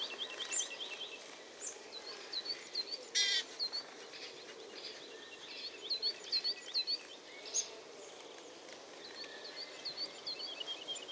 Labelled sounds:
Willow Tit (Poecile montanus)
- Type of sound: call, flight call
- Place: La Chaux-du-Dombief, Jura, Bourgogne-Franche-Comté, France
- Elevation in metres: 1000
- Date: 2021-04-17 07:30